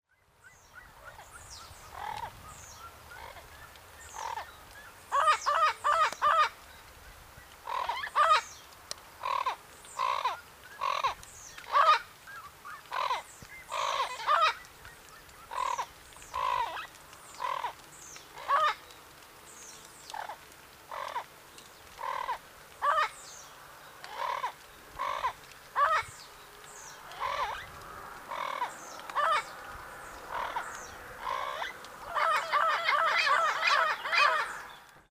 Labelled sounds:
Turquoise-fronted Amazon (Amazona aestiva)
- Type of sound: call
- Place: Montividiu, Montividiu, Goiás, Brazil
- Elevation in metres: 900
- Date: 2015-01-28 07:30